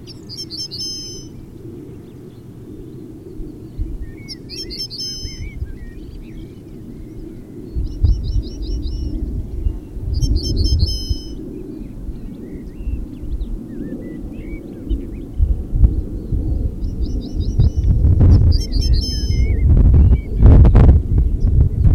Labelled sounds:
Cretzschmar's Bunting (Emberiza caesia)